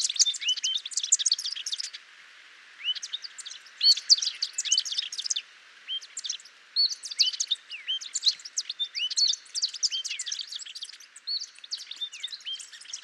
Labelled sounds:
White-vented Euphonia (Euphonia minuta)
- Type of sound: song